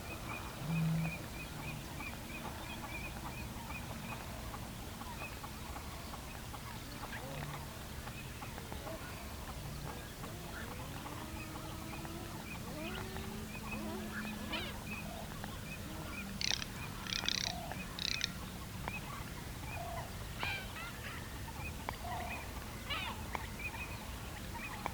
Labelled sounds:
Garganey (Spatula querquedula)
- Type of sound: flight call